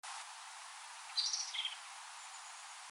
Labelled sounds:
Common Blackbird (Turdus merula)
- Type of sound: alarm call
- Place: augsburg-siebentischwald-ehem. behringer hof, Germany
- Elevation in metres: 500
- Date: 2016-12-14
- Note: in mixed forest -- sound was trapped -: "habi-2"